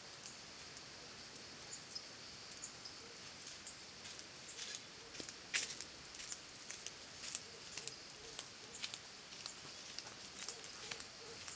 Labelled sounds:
Mediterranean Flycatcher (Muscicapa tyrrhenica)
- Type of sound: call